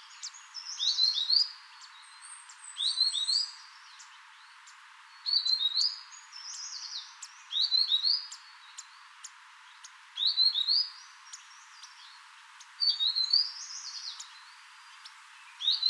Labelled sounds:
Grey-headed Canary-flycatcher (Culicicapa ceylonensis)
- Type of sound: song